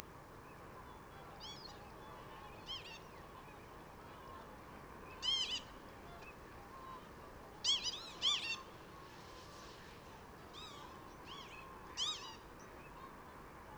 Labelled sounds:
Northern Lapwing (Vanellus vanellus)
- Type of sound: call
- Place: Tacumshin Lake (East End), County Wexford, Ireland
- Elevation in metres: 0
- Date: 2024-02-24 03:30